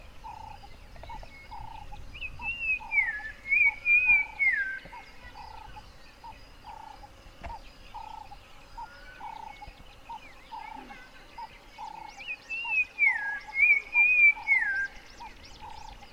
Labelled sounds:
Black-crowned Tchagra (Tchagra senegalus)
- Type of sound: song
- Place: Bruce-Miller Farm, Choma, Southern, Zambia
- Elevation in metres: 1200
- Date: 2014-01-11 06:30